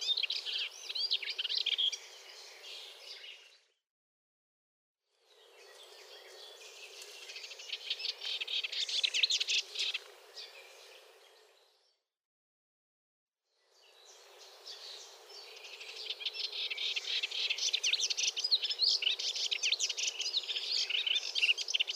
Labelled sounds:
Melodious Warbler (Hippolais polyglotta)
- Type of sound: song